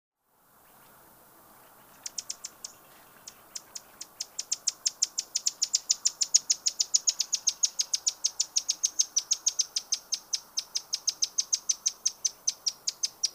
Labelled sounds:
Verdin (Auriparus flaviceps)
- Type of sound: call
- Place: Saguaro National Park (near Tucson), Pima County, Arizona, United States
- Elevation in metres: 850
- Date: 2018-11-19 08:14